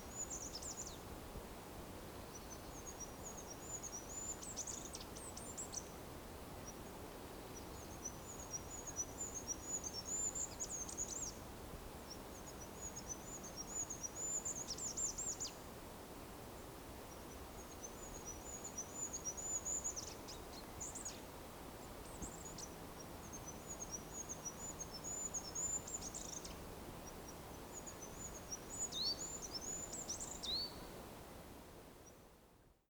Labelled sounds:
Goldcrest (Regulus regulus)
- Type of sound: song